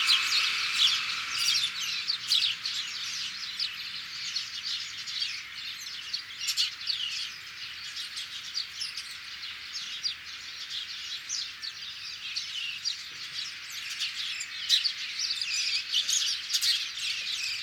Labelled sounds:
Spanish Sparrow (Passer hispaniolensis)
- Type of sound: call